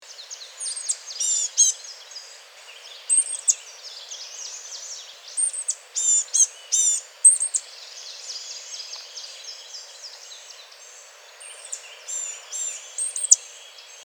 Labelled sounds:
Blue-grey Gnatcatcher (Polioptila caerulea)
- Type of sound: call
- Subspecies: caerulea
- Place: United States Jack's Bay, White River NWR, Arkansas Co., Arkansas, United States
- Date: 2009-04-27 08:30